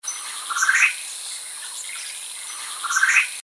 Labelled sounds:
Collared Babbler (Gampsorhynchus torquatus)
- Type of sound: call
- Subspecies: torquatus
- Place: Kaeng Krachan National Park, KM 26-29, Phetchaburi, Thailand
- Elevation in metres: 900
- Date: 2012-01-25
- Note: Filtered for insect sound